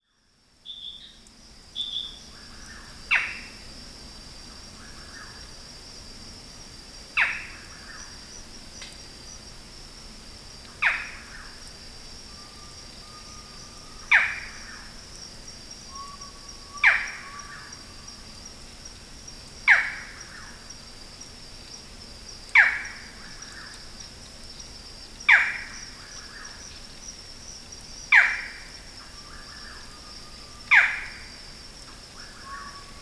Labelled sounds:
Barred Forest Falcon (Micrastur ruficollis)
- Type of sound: song
- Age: adult
- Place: Brasilia, Federal District, Brazil
- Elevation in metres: 950
- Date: 2023-11-19 05:02
- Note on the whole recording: Cerrado, área com mata seca. Áudio tratado com HPF, normalização -3dB